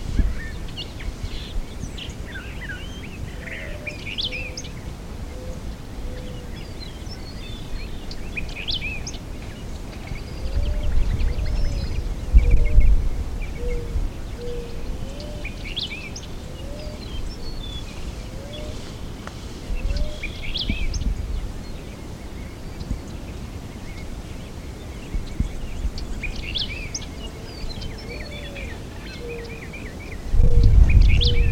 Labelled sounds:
White-eyed Vireo (Vireo griseus)
- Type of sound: song